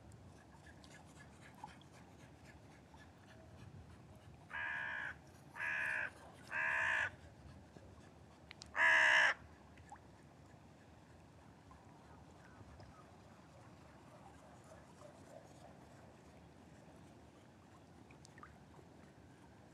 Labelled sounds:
Hooded Crow (Corvus cornix)